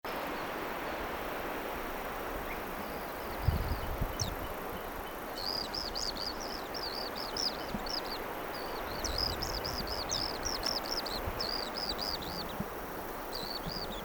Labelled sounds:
Grey-rumped Swift (Chaetura cinereiventris)
- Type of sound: call
- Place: Parque do Zizo, Sao Paulo State, Brazil
- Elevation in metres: 630
- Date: 2009-04-26 10:00
- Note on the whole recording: Many individuals